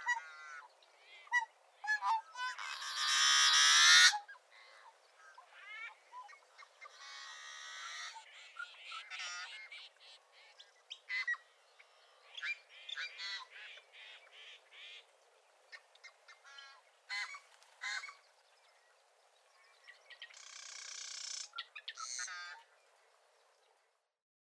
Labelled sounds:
Yellow-headed Blackbird (Xanthocephalus xanthocephalus)